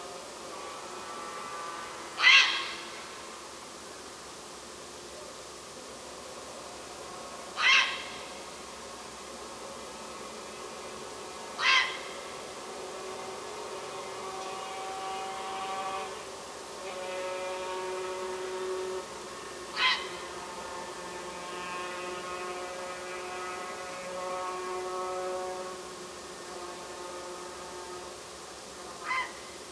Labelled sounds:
Grey Heron (Ardea cinerea)
- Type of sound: nocturnal flight call
- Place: Premià de Mar, Spain
- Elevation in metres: 0
- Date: 2021-09-12 04:00